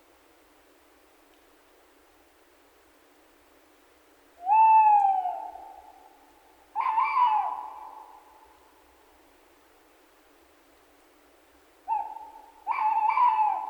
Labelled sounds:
Tawny Owl (Strix aluco)